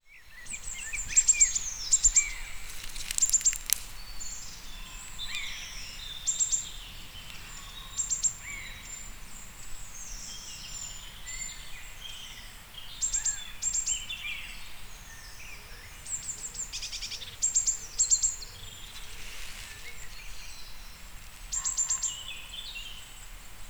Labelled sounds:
Eurasian Blue Tit (Cyanistes caeruleus)
- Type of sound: call
- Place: Northaw, Herts, United Kingdom
- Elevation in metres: 120
- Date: 2024-03-16 09:43